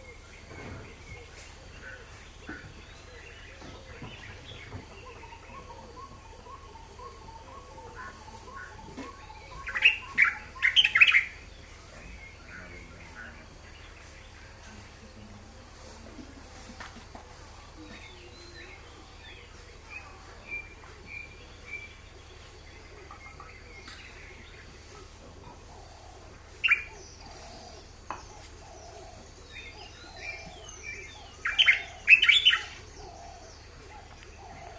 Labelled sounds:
Dark-capped Bulbul (Pycnonotus tricolor)
- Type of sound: song